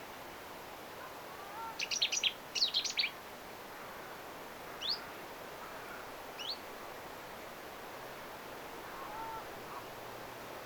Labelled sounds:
Cetti's Warbler (Cettia cetti)